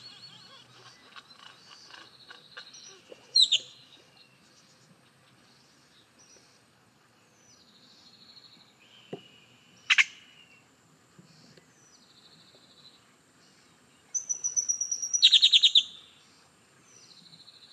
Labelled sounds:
Great-tailed Grackle (Quiscalus mexicanus)
- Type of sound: song